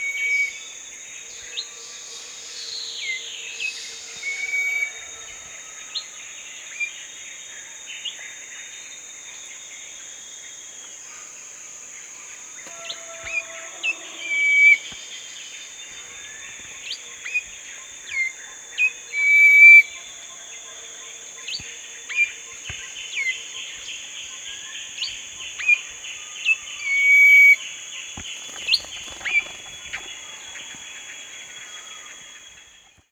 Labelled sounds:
Pale-breasted Illadopsis (Illadopsis rufipennis)
- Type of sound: song